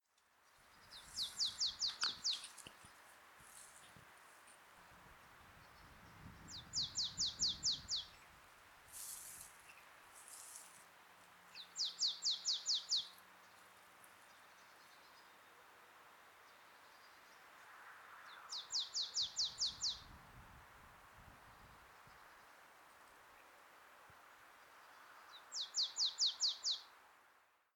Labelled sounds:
Marsh Tit (Poecile palustris)
- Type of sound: song
- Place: Limoges, Haute-Vienne, Nouvelle-Aquitaine, France
- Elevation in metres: 220
- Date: 2020-01-15 12:55